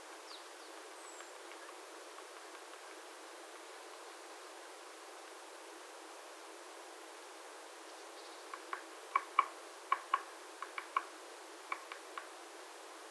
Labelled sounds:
Great Spotted Woodpecker (Dendrocopos major)